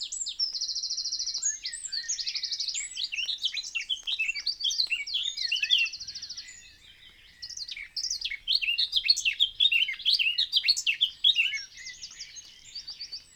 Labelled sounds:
Eurasian Blackcap (Sylvia atricapilla)
- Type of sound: song